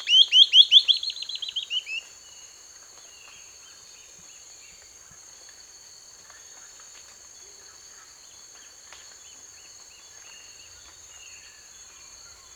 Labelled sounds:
Bicolored Antbird (Gymnopithys bicolor)
- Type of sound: song